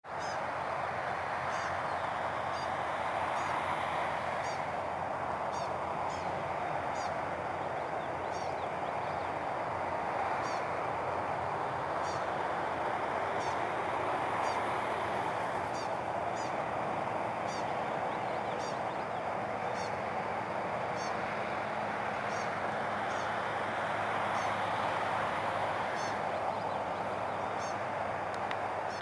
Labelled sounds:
Blue-grey Gnatcatcher (Polioptila caerulea)
- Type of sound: call
- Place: Tampa, Hillsborough County, Florida, United States
- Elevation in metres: 10
- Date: 2016-01-26 7:30
- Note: there is a high pitched call heard throughout this recording (not common yellowthroat)